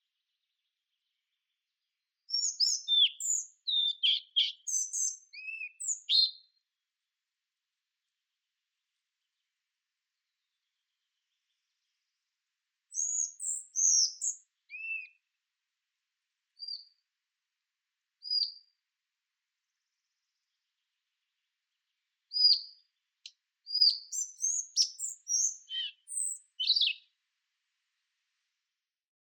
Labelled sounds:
Collared Flycatcher (Ficedula albicollis)
- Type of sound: song